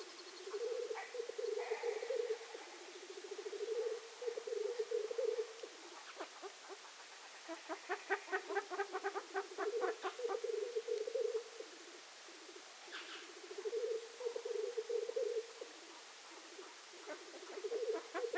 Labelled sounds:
Black Grouse (Lyrurus tetrix)